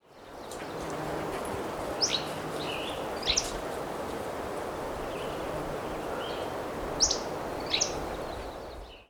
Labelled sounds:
Hammond's Flycatcher (Empidonax hammondii)
- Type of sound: song
- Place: Big Elk Meadows Trail, United States
- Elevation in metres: 2300
- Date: 2018-06-12 10:45
- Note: Natural vocalization in a stand of Ponderosa Pines